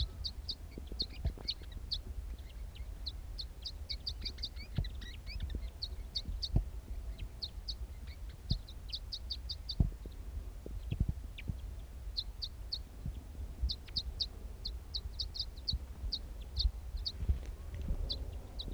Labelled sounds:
Long-tailed Widowbird (Euplectes progne)
- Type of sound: call